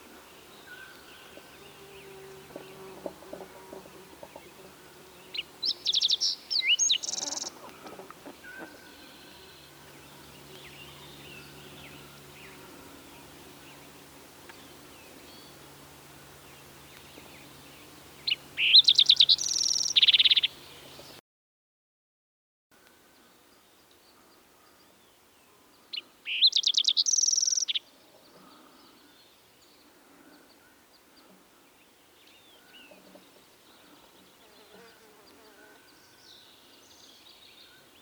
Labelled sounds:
Green-tailed Towhee (Pipilo chlorurus)
- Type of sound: song